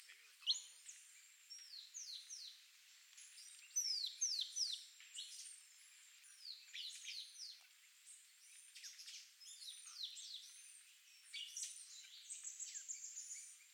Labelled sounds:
Russet Antshrike (Thamnistes anabatinus)
- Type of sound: call, song
- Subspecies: intermedius
- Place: Rio Silanche Bird Sanctuary, Puerto Quito, Pichincha, Ecuador
- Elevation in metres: 400
- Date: 2023-10-11 12:30